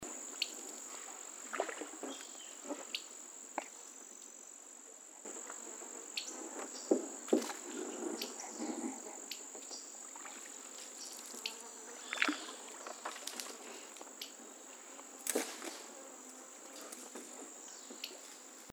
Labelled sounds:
Pied Water Tyrant (Fluvicola pica)
- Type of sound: call
- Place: Hato Pinero, Cojedes, Venezuela
- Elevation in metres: 70
- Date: 2008-01-27 08:05